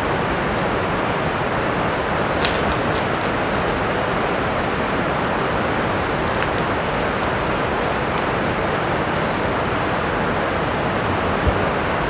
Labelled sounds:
Fiery-throated Fruiteater (Pipreola chlorolepidota)
- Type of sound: song